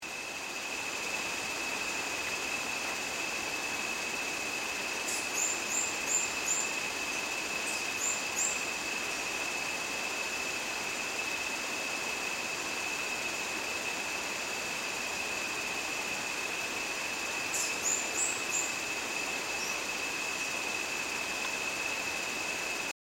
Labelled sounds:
White-bellied Emerald (Chlorestes candida)
- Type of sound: song
- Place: Parque Nacional Nombre de Dios, quebrada El Olvido, departamento de Atlántida, Honduras
- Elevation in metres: 240
- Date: 2014-03-09 09:30
- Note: Audio converted from a MOV file. Photo published on eBird; video of singing bird was made. Bird was perched in mid-canopy of humid broadleaf forest. Sang multiple times from the same perch